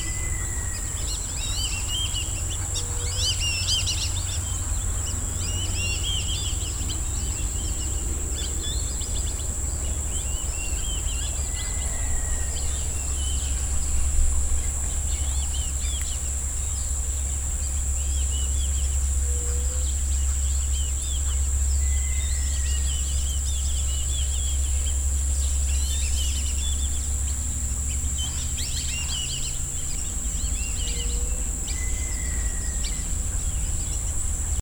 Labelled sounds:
Black-bellied Whistling Duck (Dendrocygna autumnalis)
- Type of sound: song